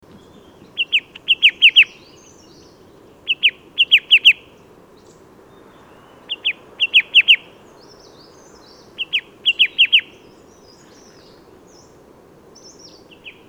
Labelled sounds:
Dalat Shrike-babbler (Pteruthius annamensis)
- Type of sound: song
- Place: Lang Bian mountain reserve, Lâm Đồng, Vietnam
- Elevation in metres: 1800
- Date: 2017-02-08 11:17